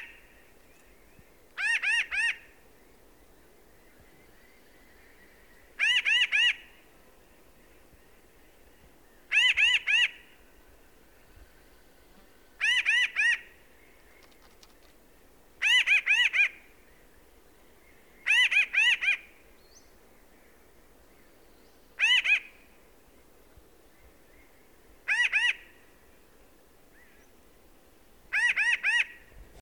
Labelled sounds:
Pinyon Jay (Gymnorhinus cyanocephalus)
- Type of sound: call